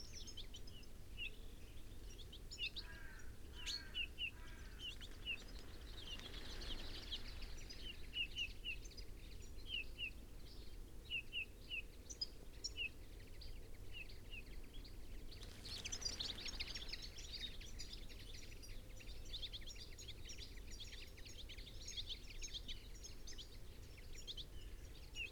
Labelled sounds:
Eurasian Bullfinch (Pyrrhula pyrrhula)
- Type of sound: call
- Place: Ryedale District (near West Heslerton), North Yorkshire, England, United Kingdom
- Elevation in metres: 150
- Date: 2017-08-16 07:16